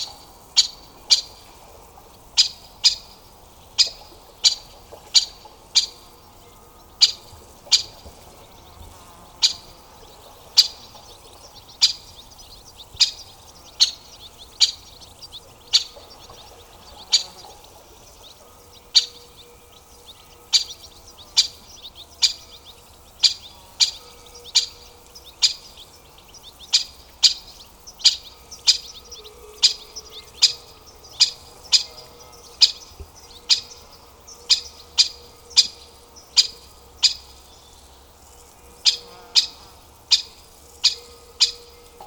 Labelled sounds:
Great Spotted Woodpecker (Dendrocopos major)
- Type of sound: call